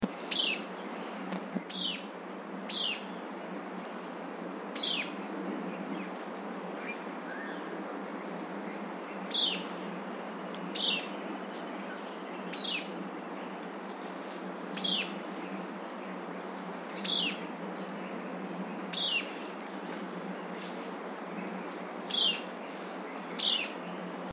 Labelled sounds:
Black-capped Foliage-gleaner (Philydor atricapillus)
- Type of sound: call
- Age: adult
- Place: Reserva Biológica do Tinguá, Nova Iguaçu, RJ, Brazil
- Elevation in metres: 500
- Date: 2020-10-23 14:30